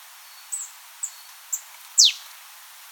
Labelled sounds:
Marsh Tit (Poecile palustris)
- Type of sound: call
- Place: Arnside Knott, Cumbria, England, United Kingdom
- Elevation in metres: 160
- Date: 2022-07-11 09:00